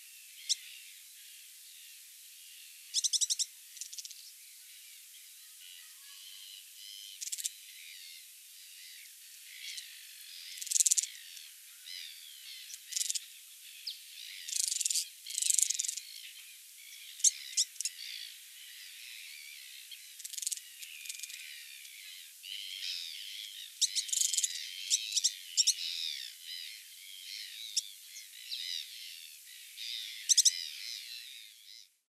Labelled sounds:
Plain-mantled Tit-Spinetail (Leptasthenura aegithaloides)
- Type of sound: song